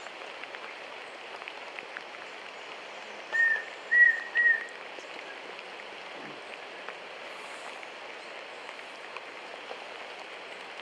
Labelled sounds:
White-bellied Antpitta (Grallaria hypoleuca)
- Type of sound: song